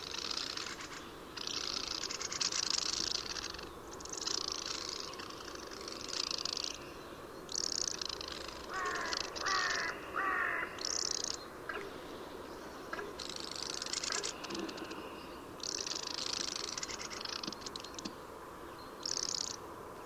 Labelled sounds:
Mistle Thrush (Turdus viscivorus)
- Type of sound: call